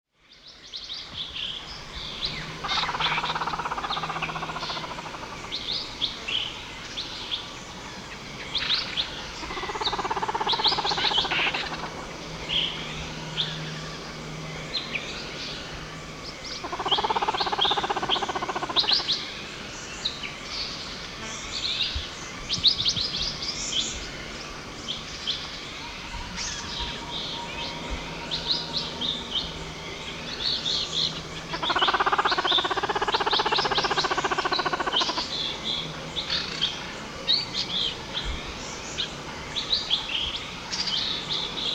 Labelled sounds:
Germain's Peacock-Pheasant (Polyplectron germaini)
- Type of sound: song
- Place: Seima Biodiversity Conservation Area, Cambodia
- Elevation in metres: 400